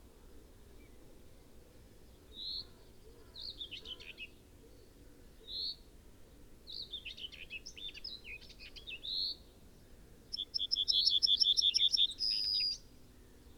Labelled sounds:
Yellowhammer (Emberiza citrinella)
- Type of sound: song